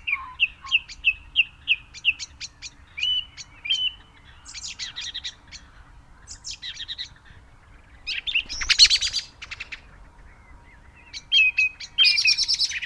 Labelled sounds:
Song Thrush (Turdus philomelos)
- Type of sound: song